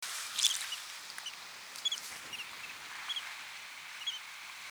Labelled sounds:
Greater Sand Plover (Charadrius leschenaultii)
- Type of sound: call
- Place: Al Hadd, Ash Sharqiyah, Oman
- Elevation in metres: 10
- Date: 2018-01-24 10:00